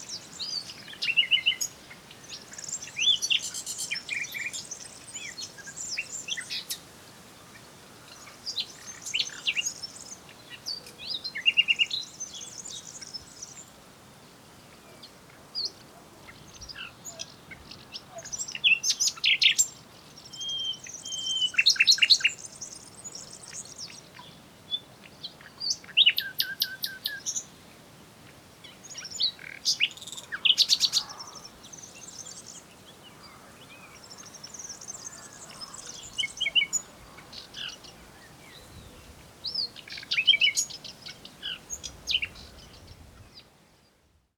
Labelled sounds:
Common Nightingale (Luscinia megarhynchos)
- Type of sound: song